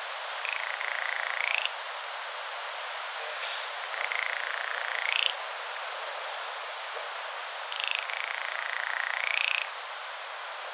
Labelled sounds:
Baillon's Crake (Zapornia pusilla)
- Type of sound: song